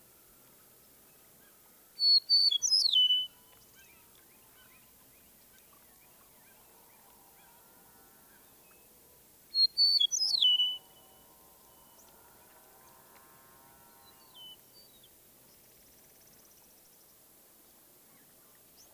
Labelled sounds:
Eastern Meadowlark (Sturnella magna)